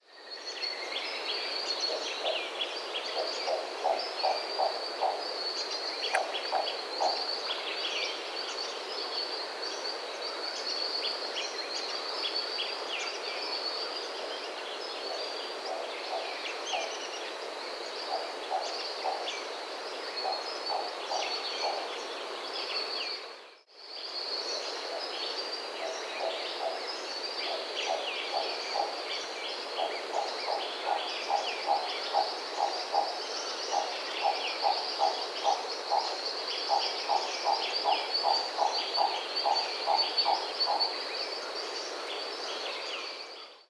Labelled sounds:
Large-tailed Nightjar (Caprimulgus macrurus)
- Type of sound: call
- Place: Lakefield, Queensland, Australia
- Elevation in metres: 50
- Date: 2013-07-28 06:15
- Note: Recorded at dawn, from the tent; campsite Twelve Mile Lagoon, Lakefield NP. In the background at least White-throated Honeyeater. The clear whistles could be Yellow Honeyeater; can anyone confirm? Recording modified: high pass filtering (< 500 hz), some low pass filtering, amplifying, some noise removal